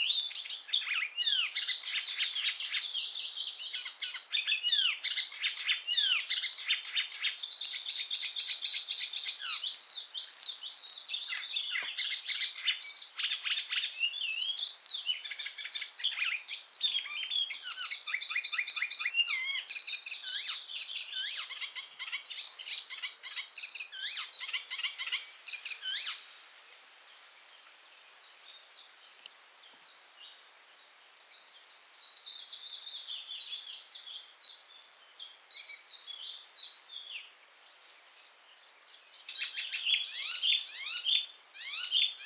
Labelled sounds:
Icterine Warbler (Hippolais icterina)